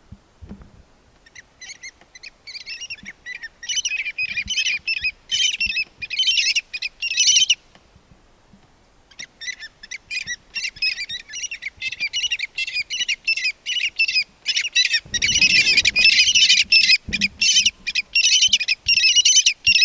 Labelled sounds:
Orange River Francolin (Scleroptila gutturalis)
- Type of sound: call